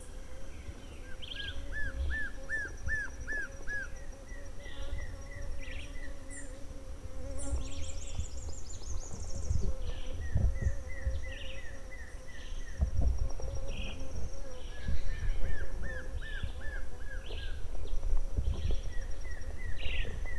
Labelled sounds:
White-bearded Antshrike (Biatas nigropectus)
- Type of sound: song